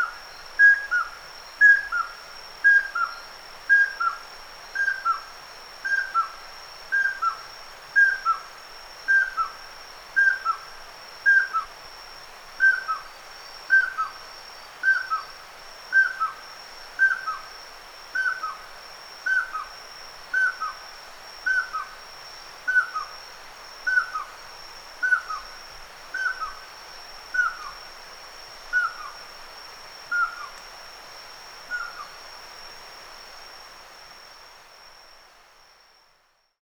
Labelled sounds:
Chestnut-headed Crake (Rufirallus castaneiceps)
- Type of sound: song